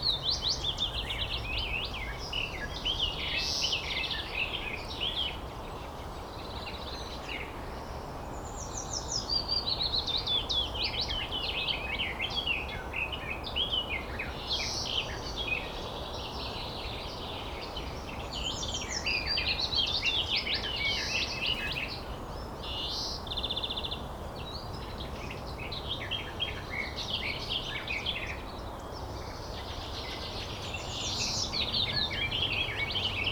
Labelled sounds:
Willow Warbler (Phylloscopus trochilus)
- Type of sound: song